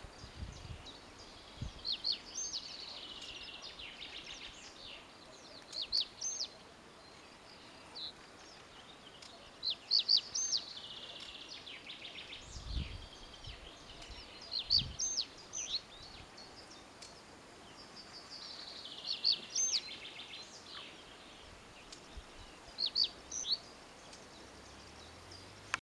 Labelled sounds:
Common Reed Bunting (Emberiza schoeniclus)
- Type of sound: song